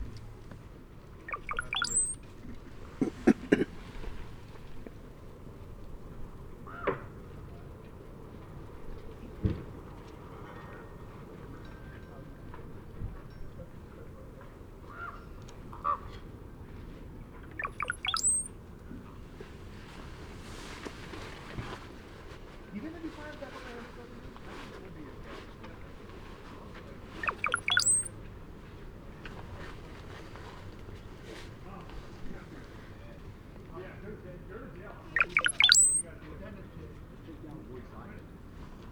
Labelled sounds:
Brown-headed Cowbird (Molothrus ater)
- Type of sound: song